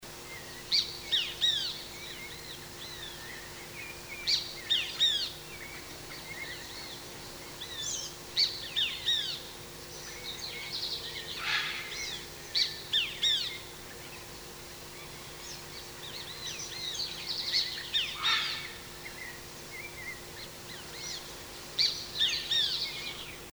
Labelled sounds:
Great Kiskadee (Pitangus sulphuratus)
- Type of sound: call
- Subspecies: sulphuratus
- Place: Huánuco: oilbird cave, Tingo Maria NP, Peru
- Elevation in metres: 670
- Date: 1983-08-10